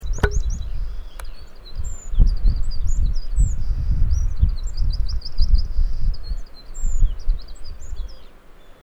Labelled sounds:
Eurasian Wren (Troglodytes troglodytes)
- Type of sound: song
- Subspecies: fridariensis
- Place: Fair Isle, Shetland Islands, Scotland, United Kingdom
- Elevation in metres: 10
- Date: 2022-05-14 12:00
- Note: Song from bird on cliffs by harbour